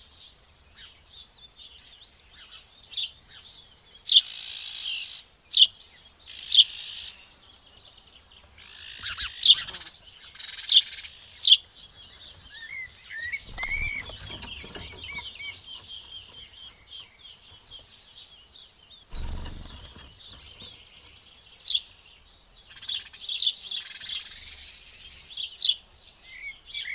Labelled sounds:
House Sparrow (Passer domesticus)